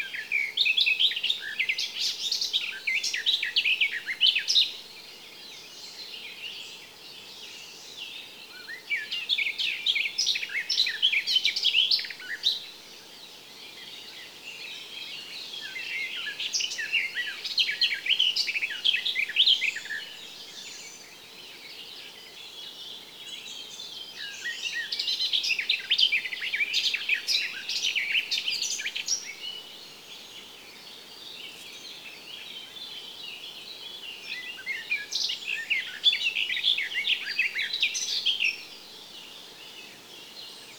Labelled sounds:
Garden Warbler (Sylvia borin)
- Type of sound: song